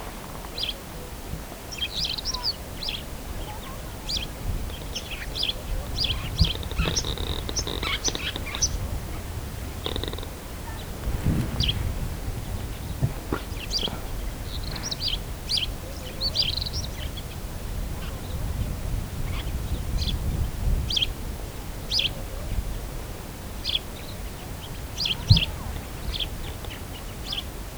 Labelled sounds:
House Sparrow (Passer domesticus)
- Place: Lahaul and Spiti (near Kee), Mandi Division, Himachal Pradesh, India
- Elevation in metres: 3800
- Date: 2023-06-05 08:30